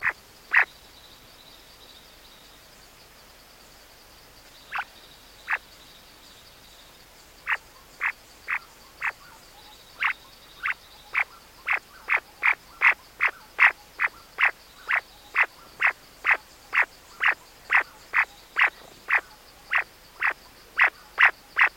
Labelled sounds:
Bar-backed Partridge (Arborophila brunneopectus)
- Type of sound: call
- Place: Ho Ke Go, Vietnam
- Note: Previously published on AVoCet as AV4835. Certainty: 100%. ID determined by: in the hand. GPS: for Ke Go, Threatened Birds of Asia. Recorded 14-19 Jun 1994